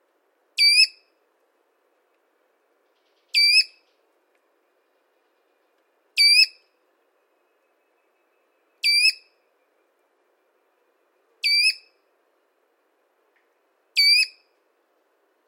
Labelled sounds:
Santa Marta Antpitta (Grallaria bangsi)
- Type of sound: call